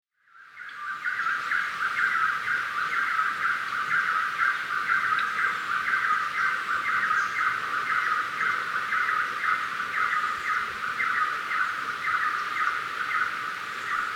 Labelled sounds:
Chestnut Wood Quail (Odontophorus hyperythrus)
- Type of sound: duet
- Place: R.N. Rio Blanco, Caldas, Colombia
- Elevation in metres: 2600
- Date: 2009-12-29 08:00